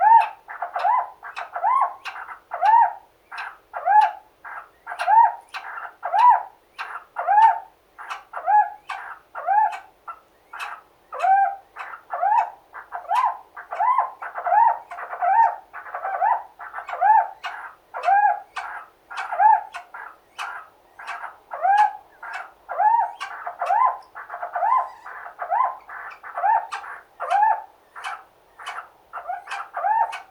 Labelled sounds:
Little Owl (Athene noctua)
- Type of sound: song